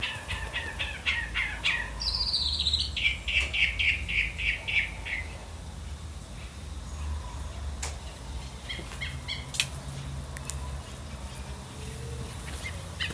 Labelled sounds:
Chalk-browed Mockingbird (Mimus saturninus)
- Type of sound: song
- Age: adult
- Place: Neuquén, Confluencia, Neuquén, Argentina
- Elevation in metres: 260
- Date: 2020-07-14 16:58